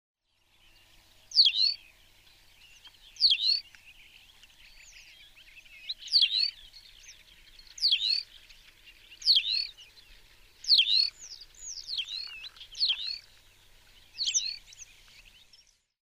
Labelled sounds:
Tawny Pipit (Anthus campestris)
- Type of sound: song
- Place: Tselinograd, Kazakhstan
- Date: 2023-05-28 06:00